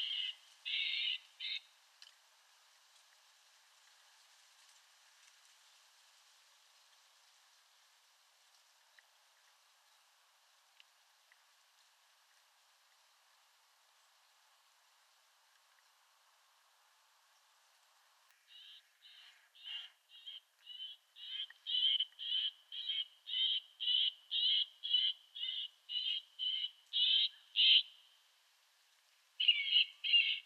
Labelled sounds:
Loggerhead Shrike (Lanius ludovicianus)